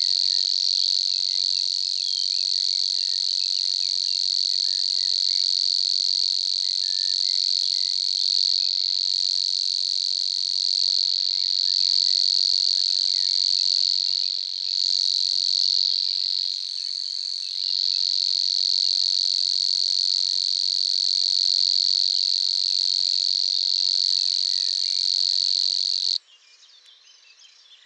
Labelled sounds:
Savi's Warbler (Locustella luscinioides)